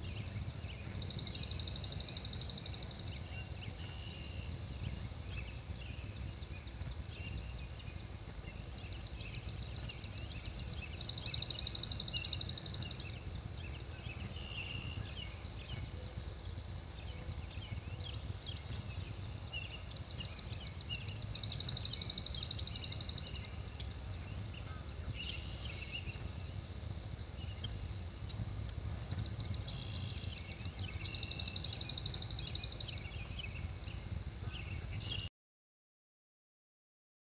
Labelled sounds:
Swamp Sparrow (Melospiza georgiana)
- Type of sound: song